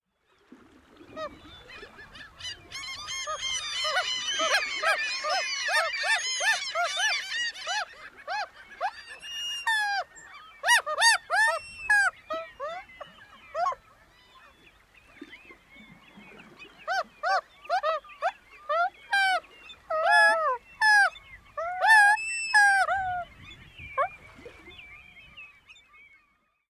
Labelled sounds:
Common Gull (Larus canus)
- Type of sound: call
- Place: Lövöbådan, Västerbottens län, Sweden
- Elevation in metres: 0
- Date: 2020-05-08 07:00